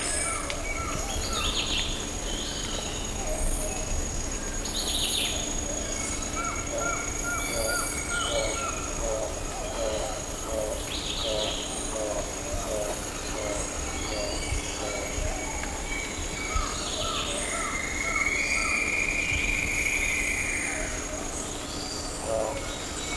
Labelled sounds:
Gould's Toucanet (Selenidera gouldii)
- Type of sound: call
- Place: Noel Kempff Mercado National Park, El Ecanto, Bolivia
- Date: 2002-11-28 06:30
- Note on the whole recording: Perch height 20 m. Distance to mike: 35 m. series of calls by pair. Habitat: Evergreen lowland forest, Terra firme forest. Ref: NKM12A502